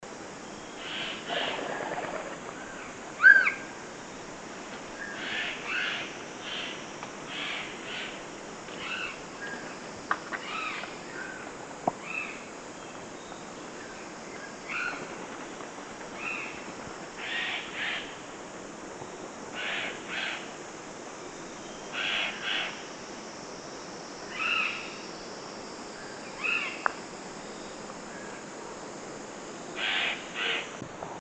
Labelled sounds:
Lidth's Jay (Garrulus lidthi)
- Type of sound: call
- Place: Amami, Kagoshima, Japan
- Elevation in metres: 90
- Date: 2003-07-19 09:20
- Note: Somewhat sound edited for cicada bg noise